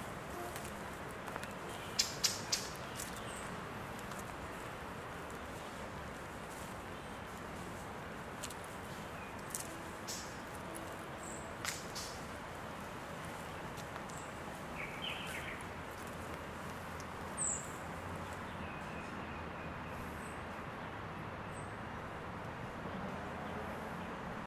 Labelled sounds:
Pale Thrush (Turdus pallidus)